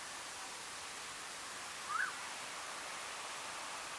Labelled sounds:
Black-crowned Night Heron (Nycticorax nycticorax)
- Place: Bielefeld, Sieben Hügel (near Bielefeld), Detmold, Nordrhein-Westfalen, Germany
- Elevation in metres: 140
- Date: 2021-09-19 01:02